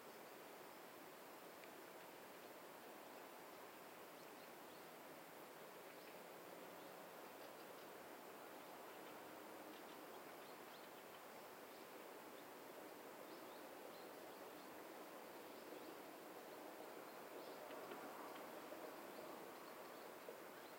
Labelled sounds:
Fieldfare (Turdus pilaris)